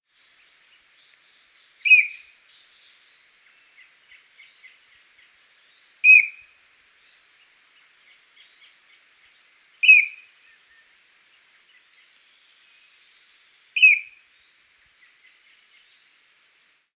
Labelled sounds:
Oxapampa Antpitta (Grallaria centralis)
- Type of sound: song
- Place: Apaya-Andamarca road, Junín, Peru
- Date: 2008-08-07 07:30
- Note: ID certainty 100%. (Archiv. tape 538 side A track 132 seq. B)